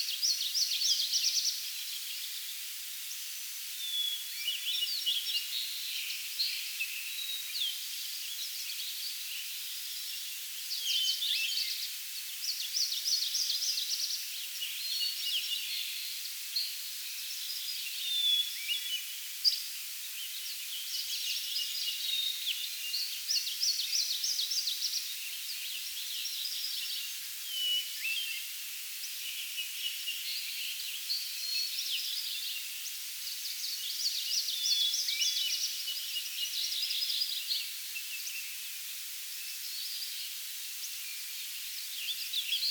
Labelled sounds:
Nashville Warbler (Leiothlypis ruficapilla)
- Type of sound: song